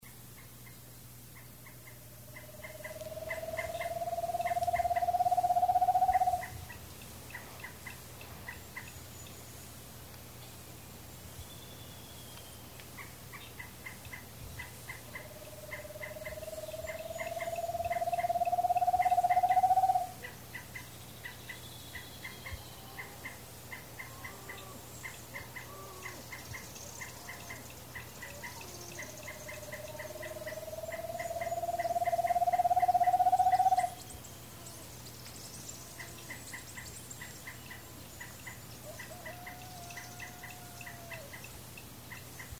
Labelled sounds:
Undulated Antpitta (Grallaria squamigera)
- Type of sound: song
- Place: Bosque Paja Blanca, Chota, Cajamarca, Peru
- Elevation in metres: 2900
- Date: 2007-08-06 06:30
- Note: Response to playback (of the bird on XC132119) from a bird that flew up from trail in tall (12-15m) humid cloudforest with rather open understory. When singing, probably 4-6m up